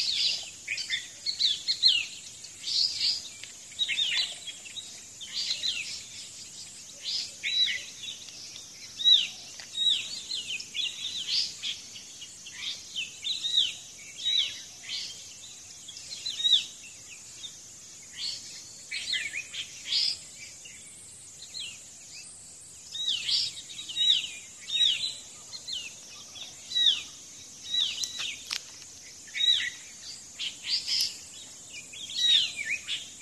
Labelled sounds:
Golden-fronted Leafbird (Chloropsis aurifrons)
- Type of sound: call, song
- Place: Pale-Velsao, Goa, India
- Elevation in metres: 10
- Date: 2014-12-08 07:30
- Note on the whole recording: Two birds continuously calling,foraging & following each other on different trees